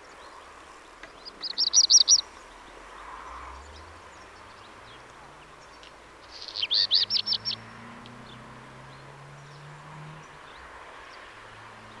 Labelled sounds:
Black Redstart (Phoenicurus ochruros)
- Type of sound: song